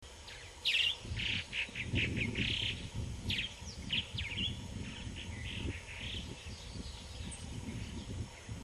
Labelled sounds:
Grey-breasted Martin (Progne chalybea)
- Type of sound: call, song
- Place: Mina Valencia, Lavalleja, Uruguay
- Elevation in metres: 00
- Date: 2006-10-22 9:40